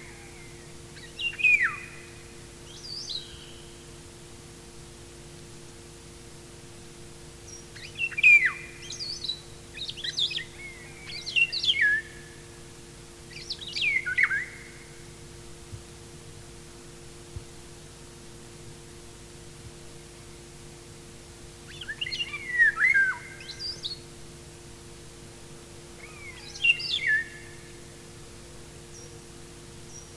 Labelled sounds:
Eurasian Golden Oriole (Oriolus oriolus)
- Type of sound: song adult male